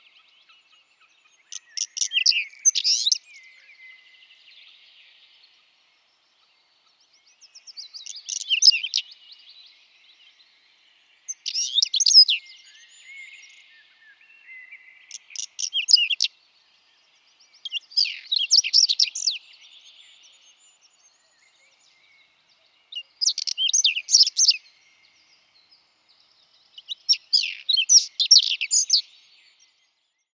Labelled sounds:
Whinchat (Saxicola rubetra)
- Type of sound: song